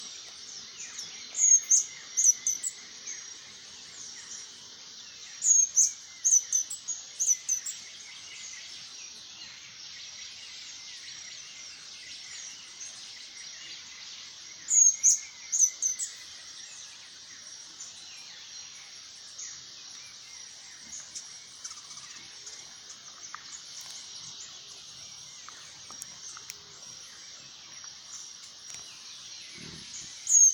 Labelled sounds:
Rufous-tailed Hummingbird (Amazilia tzacatl)
- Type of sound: song
- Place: El Valle de Antón, Coclé Province, Panama
- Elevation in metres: 600
- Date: 2021-06-10 06:12
- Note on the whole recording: Creek in background